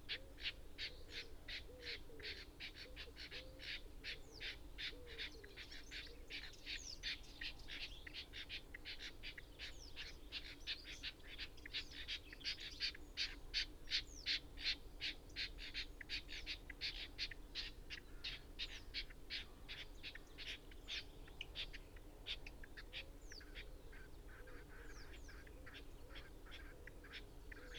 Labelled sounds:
Red-legged Partridge (Alectoris rufa)
- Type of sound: call